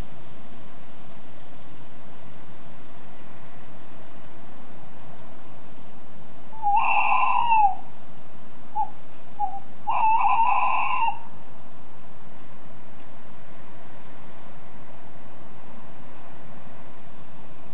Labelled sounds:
Tawny Owl (Strix aluco)